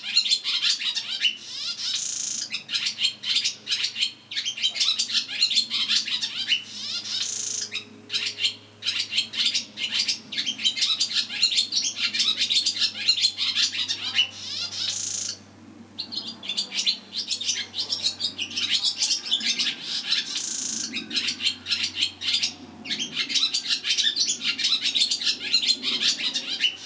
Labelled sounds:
Barn Swallow (Hirundo rustica)
- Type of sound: song